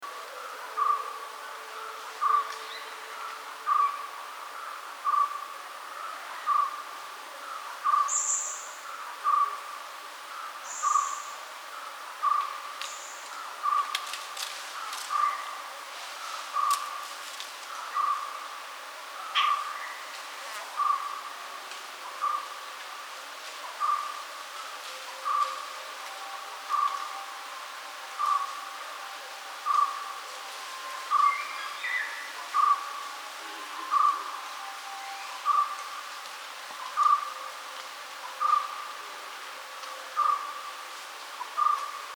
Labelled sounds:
White-cheeked Barbet (Psilopogon viridis)
- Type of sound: song
- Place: Thattekad Bird Sanctuary--Urulanthanni, Idukki County, Kerala, India
- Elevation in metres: 60
- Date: 2016-01-31 17:41